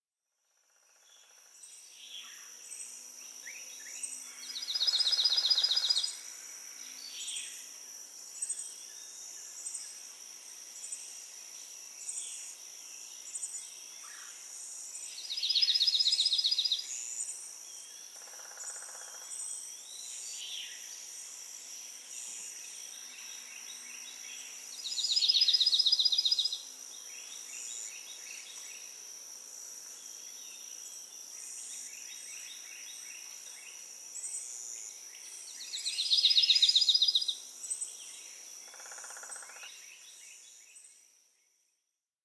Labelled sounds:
Pine Warbler (Setophaga pinus)
- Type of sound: song
- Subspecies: pinus
- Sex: male
- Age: adult
- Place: Skidaway Island, Chatham County, GA USA, United States
- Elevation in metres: 0
- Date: 2020-05-31 06:30
- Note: The slow trill is one of two versions of the primary song. The faster one sounds ridiculously like Worm-eating Warbler, and has fooled me too many times. The latter is flatter and less musical